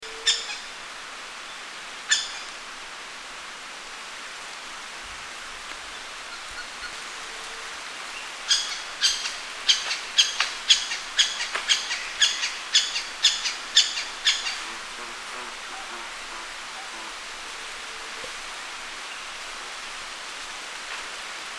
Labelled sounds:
Golden-cheeked Woodpecker (Melanerpes chrysogenys)
- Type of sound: call
- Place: La Bajada, San Blas, Nayarit, Mexico
- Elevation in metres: 280
- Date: 2015-04-08 11:24